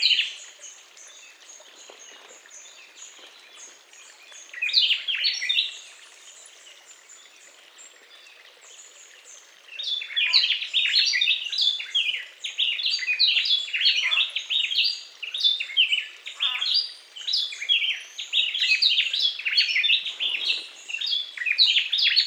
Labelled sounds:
Grey-breasted Wood Wren (Henicorhina leucophrys)
- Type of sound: song